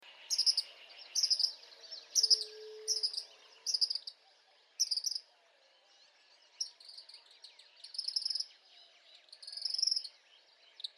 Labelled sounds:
Tropical Kingbird (Tyrannus melancholicus)
- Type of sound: dawn song
- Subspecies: satrapa
- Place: Los Hornos, Cajeme, Sonora, Mexico
- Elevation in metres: 50
- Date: 2019-04-30 05:24
- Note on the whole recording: calling/singing from the top of 2 m bed of cattails